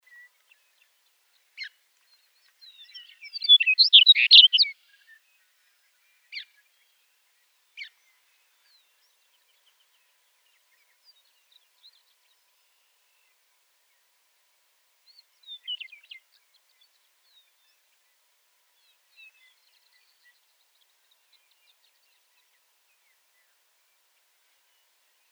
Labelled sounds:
Chestnut-collared Longspur (Calcarius ornatus)
- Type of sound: call, flight song, song
- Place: Bowdoin National Wildlife Refuge, Phillips Co., Montana, United States
- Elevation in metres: 600
- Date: 2014-06-06 07:41
- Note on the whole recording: first and last songs were flight songs accompanied by a few flight calls; songs in between were from a half-meter perch in short-grass prairie